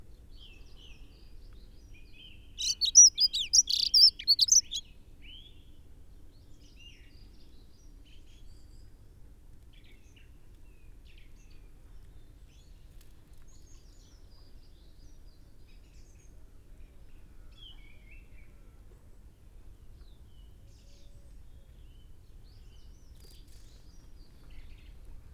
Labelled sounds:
Dunnock (Prunella modularis)
- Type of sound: song
- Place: Ryedale District (near Helperthorpe), North Yorkshire, England, United Kingdom
- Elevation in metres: 80
- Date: 2017-02-08 07:18